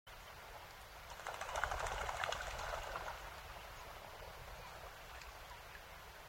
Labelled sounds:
Eurasian Coot (Fulica atra)
- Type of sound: splash
- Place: doñana visitable, sevilla, andalucía, Spain
- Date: 2017-04-07
- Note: Grabado en una charca de aguas abiertas rodeada de matorral de almajo